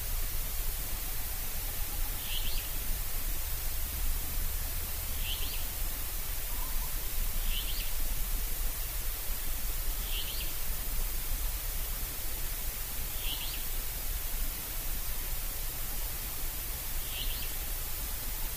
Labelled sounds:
Alder Flycatcher (Empidonax alnorum)
- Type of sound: song